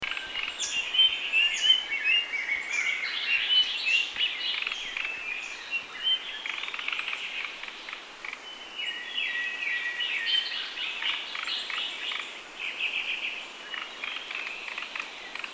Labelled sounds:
White-starred Robin (Pogonocichla stellata)
- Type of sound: call, song
- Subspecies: orientalis
- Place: Chowo Forest patch, Nyika NP, Zambia
- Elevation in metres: 2200
- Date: 2015-12-01 07:12